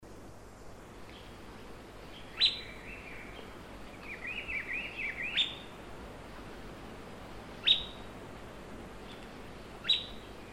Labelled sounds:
Olivaceous Woodcreeper (Sittasomus griseicapillus)
- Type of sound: call
- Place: Fazenda caetes, nr Vargem Alta, Esperito Santo, Brazil
- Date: 2006-10-07 09:00